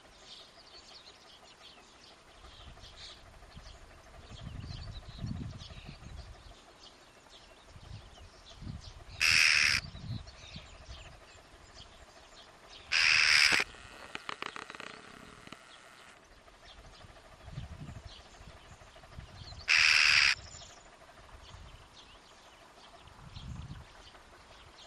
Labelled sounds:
Western Jackdaw (Coloeus monedula)
- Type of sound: call